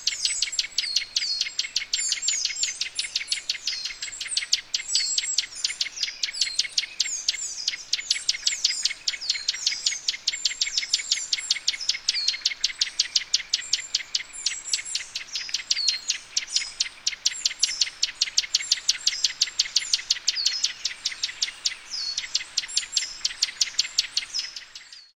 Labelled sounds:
Eurasian Nuthatch (Sitta europaea)
- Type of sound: call